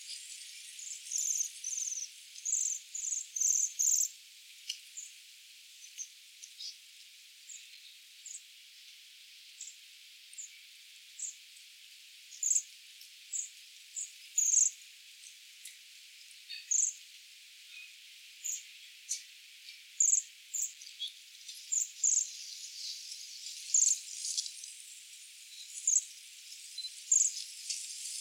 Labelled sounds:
Bohemian Waxwing (Bombycilla garrulus)
- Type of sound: call
- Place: Gießen, Gießen, Hessen, Germany
- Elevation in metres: 160
- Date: 2020-01-18 10:00
- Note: high pass filter, noise reduction, 5 Birds